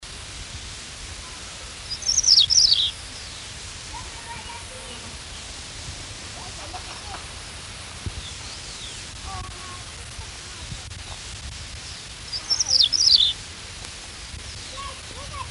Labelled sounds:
Paramo Pipit (Anthus bogotensis)
- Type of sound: song, song from ground
- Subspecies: bogotensis
- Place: Pichincha: ne-slope Volcán Pichincha, Ecuador
- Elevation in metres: 3500
- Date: 1994-12-23 09:35